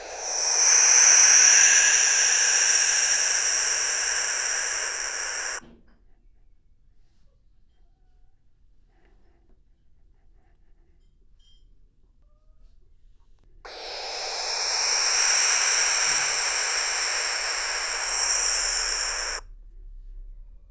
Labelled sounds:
American Barn Owl (Tyto furcata)
- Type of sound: alarm call